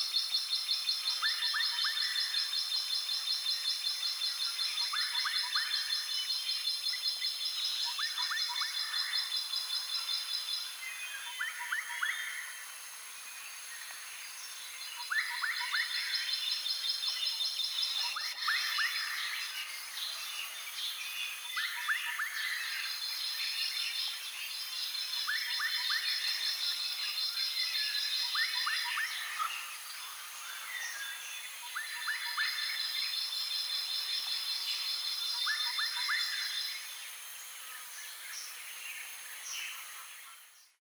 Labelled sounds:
Black-faced Prinia (Prinia melanops)
- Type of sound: call